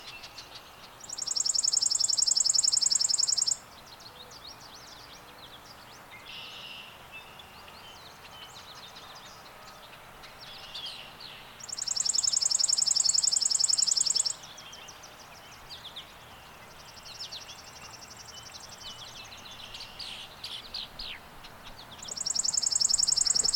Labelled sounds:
Chipping Sparrow (Spizella passerina)
- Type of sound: song
- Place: Niagara Botanical Garden, Canada
- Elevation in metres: 170
- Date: 2023-05-04 10:00
- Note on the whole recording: Recorded with my ZOOM H5 Handy Recorder and High Pass Filter applied with Audacity One bird singing in a tree just above me and we can hear a second bird a little bit further away